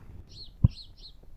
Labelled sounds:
House Sparrow (Passer domesticus)
- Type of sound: call
- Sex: male
- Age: adult
- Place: Cabanon du Nandou, Arles, Bouches-du-Rhône, Provence-Alpes-Côte d'Azur, France
- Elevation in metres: 0
- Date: 2023-04-23 09:30